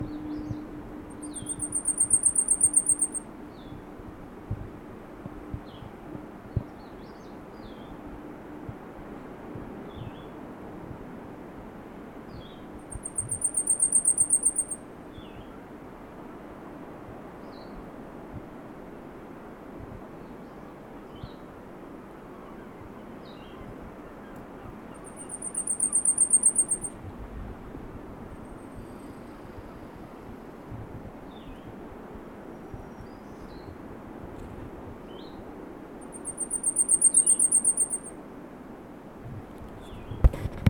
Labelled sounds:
Blackpoll Warbler (Setophaga striata)
- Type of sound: song
- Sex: male
- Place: Seal Island, Yarmouth County, Nova Scotia, Canada
- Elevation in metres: 10
- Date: 2016-06-07 08:45
- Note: Recorded on Seal Island. BARW Zoom H2n